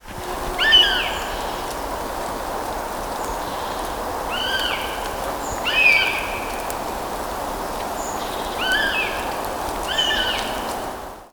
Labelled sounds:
Northern Goshawk (Accipiter gentilis)
- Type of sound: call
- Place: Tychy, Tychy, śląskie, Poland
- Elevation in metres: 260
- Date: 2019-02-05 14:00